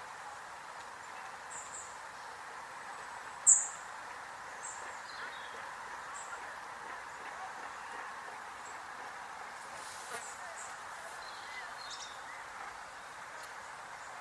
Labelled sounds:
European Robin (Erithacus rubecula)